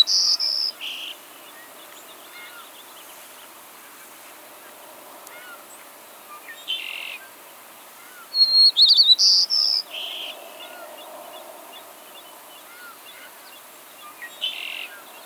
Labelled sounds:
White-crowned Sparrow (Zonotrichia leucophrys)
- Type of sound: song